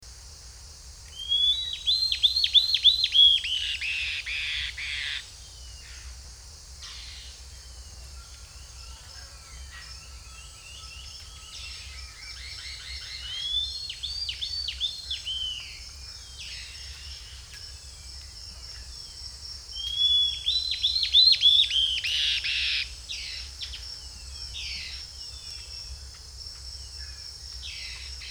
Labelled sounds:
Hairy-crested Antbird (Rhegmatorhina melanosticta)
- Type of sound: song
- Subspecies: melanosticta
- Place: Yasuní Research Station, Parque Nacional Yasuní, Orellana, Ecuador
- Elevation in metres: 250
- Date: 2010-08-23 08:40
- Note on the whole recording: from a bird at a large antswarm